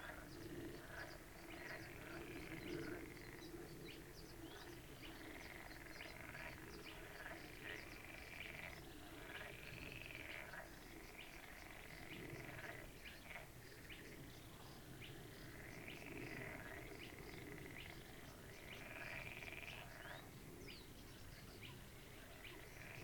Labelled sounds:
Baillon's Crake (Zapornia pusilla)
- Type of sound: song